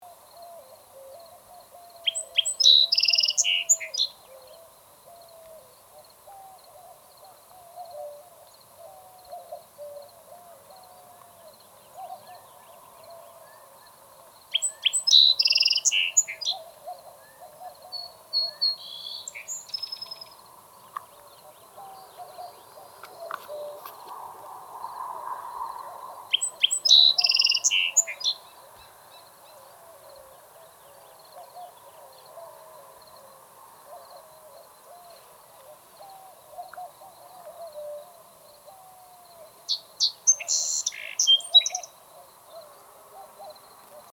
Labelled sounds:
Song Sparrow (Melospiza melodia)
- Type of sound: song
- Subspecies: fallax
- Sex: male
- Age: adult
- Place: Winterhaven, Imperial County, California, United States
- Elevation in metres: 50
- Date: 2021-05-14 06:00
- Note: About 10m away in mixed cottonwood and tamarisk